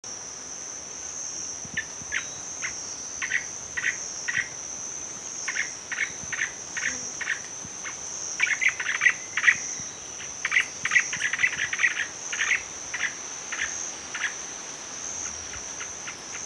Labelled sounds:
Southern White-fringed Antwren (Formicivora grisea)
- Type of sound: call
- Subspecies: grisea
- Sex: female, male
- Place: Muaná, State of Pará, Brazil
- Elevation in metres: 0
- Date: 2017-06-25 10:00
- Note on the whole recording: A couple in the edge of gallery forest